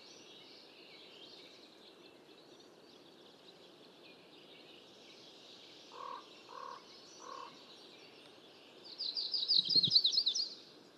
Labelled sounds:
Northern Raven (Corvus corax)
- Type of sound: call